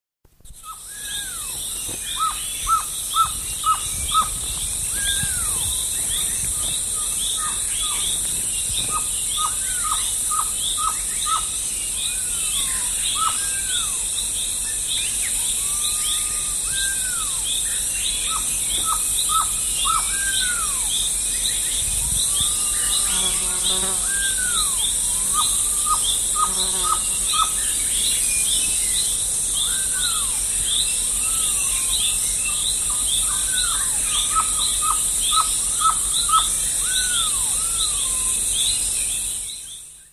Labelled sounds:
Bar-tailed Trogon (Apaloderma vittatum)
- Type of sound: Call
- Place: Ndundulu, Udzungwa Mts, Iringa Region, Tanzania
- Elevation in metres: 1720